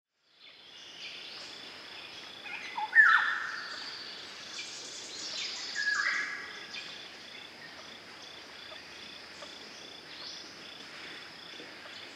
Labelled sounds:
Black-hooded Oriole (Oriolus xanthornus)
- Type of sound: song
- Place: Bardiya National Park, Bardiya, Lumbini Province, Nepal
- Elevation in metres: 170
- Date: 2023-02-27 07:00